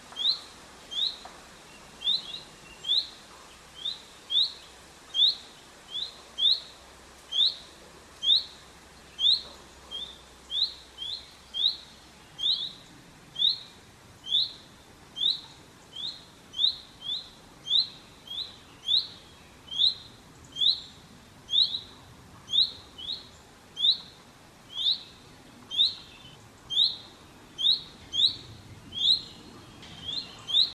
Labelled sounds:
Common Chiffchaff (Phylloscopus collybita)
- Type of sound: call